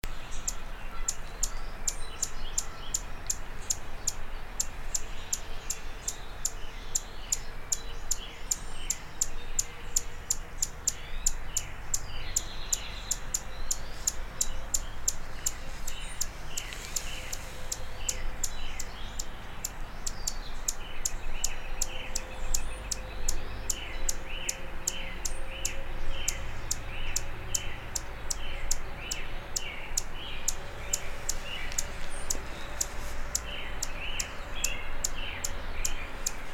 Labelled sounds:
Anna's Hummingbird (Calypte anna)
- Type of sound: adult female Recorded on a Marantz PMD661 recorder using a Sennheiser ME66 microphone. playback-used:no